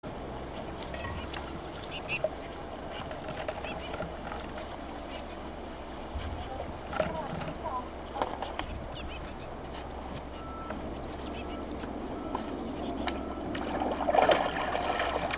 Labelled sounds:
Eurasian Blue Tit (Cyanistes caeruleus)
- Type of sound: begging call
- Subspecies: orientalis
- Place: Viktoriya, gorod Cheboksary, Chuvashia, Russian Federation
- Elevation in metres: 120
- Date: 2018-06-06 09:00